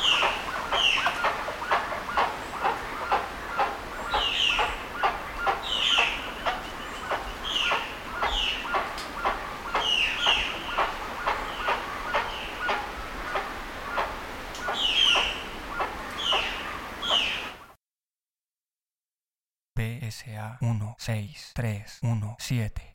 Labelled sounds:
Spix's Guan (Penelope jacquacu)
- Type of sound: call